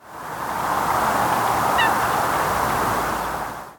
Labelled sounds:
Eurasian Coot (Fulica atra)
- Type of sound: flight call
- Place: Hägendorf, Olten, Solothurn, Switzerland
- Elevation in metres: 500
- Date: 2016-04-06 21:33